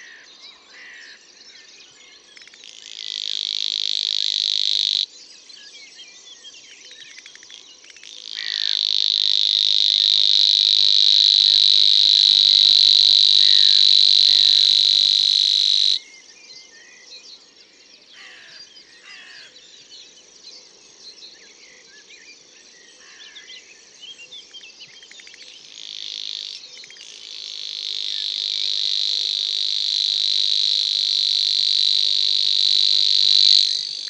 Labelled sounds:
Savi's Warbler (Locustella luscinioides)